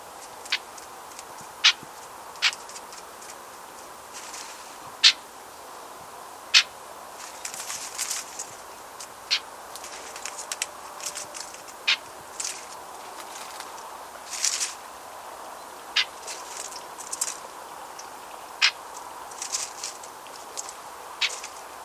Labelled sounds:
Eurasian Reed Warbler (Acrocephalus scirpaceus)
- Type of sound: call
- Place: Borne, Haute-Loire, Auvergne-Rhône-Alpes, France
- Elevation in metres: 820
- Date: 2019-09-07 09:30